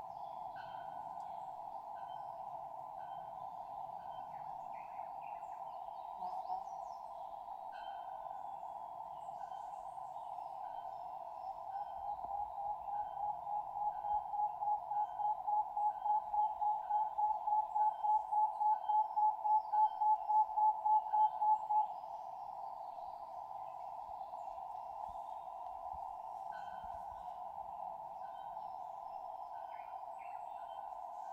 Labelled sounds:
Spotted Bamboowren (Psilorhamphus guttatus)
- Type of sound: song